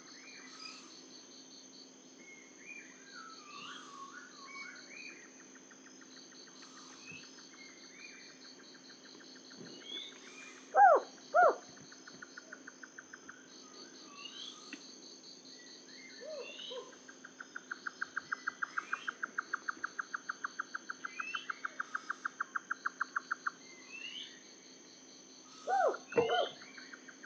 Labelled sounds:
Collared Scops Owl (Otus lettia)
- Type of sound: call